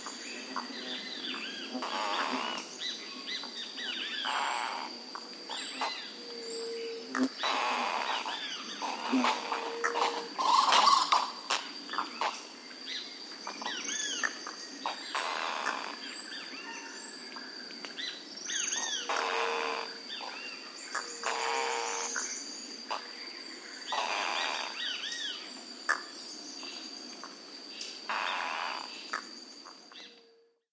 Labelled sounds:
Greater Ani (Crotophaga major)
- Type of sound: call
- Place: Reserva Ecológica de Guapi Açu (REGUA), RJ, Brazil
- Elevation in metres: 30
- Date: 2015-09-12 09:30